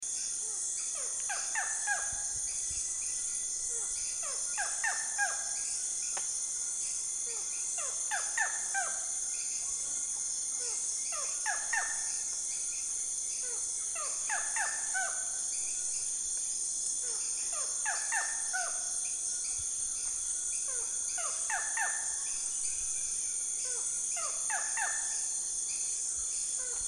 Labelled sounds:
Lined Forest Falcon (Micrastur gilvicollis)
- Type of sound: call
- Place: Manu Wildlife Centre, Madre de Dios, Peru
- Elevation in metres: 250
- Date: 2009-08-29 17:00